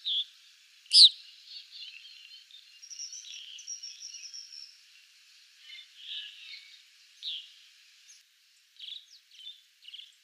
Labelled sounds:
Southern Martin (Progne elegans)
- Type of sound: call
- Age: adult
- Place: Reserva Paraba Frente Roja (Armonia), Departamento de Cochabamba, Bolivia
- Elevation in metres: 1500
- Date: 2021-11-20 07:37
- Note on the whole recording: one to two dozen birds around their nesting cliff, somewhat disturbed at my presence; noisy river; interval shortened at 2:36 for more from the 20+ birds; shortened at 3:33; song that reminded me of Purple Martin was rarely given and I was frustrated in getting recordings of really liquid gurgles